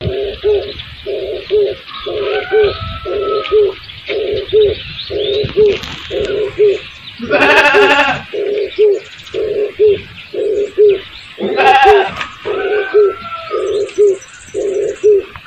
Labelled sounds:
Red-eyed Dove (Streptopelia semitorquata)
- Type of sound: call
- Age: adult
- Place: Mandegee farm, oloitoktok, Kenya
- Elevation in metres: 1500
- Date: 2020-01-11 13:23